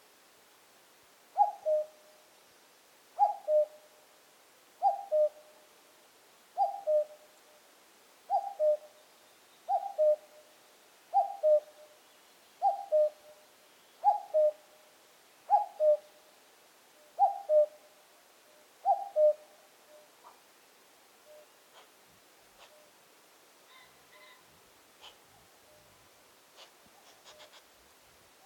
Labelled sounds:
Common Cuckoo (Cuculus canorus)